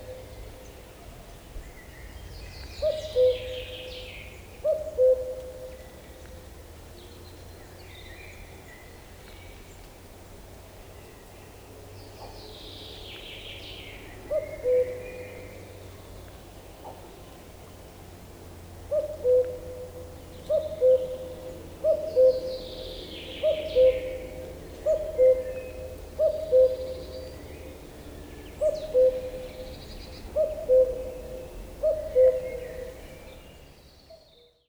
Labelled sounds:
Common Cuckoo (Cuculus canorus)
- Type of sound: song